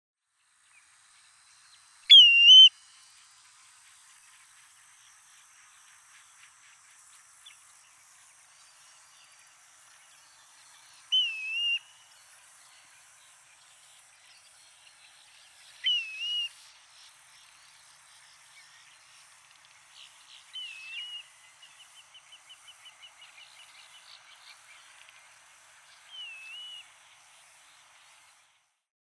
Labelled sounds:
Grey Plover (Pluvialis squatarola)
- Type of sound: flight call
- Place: Viera Wetlands, Florida, United States
- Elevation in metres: 10
- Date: 2013-10-06 09:15
- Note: flying high overhead in direct flight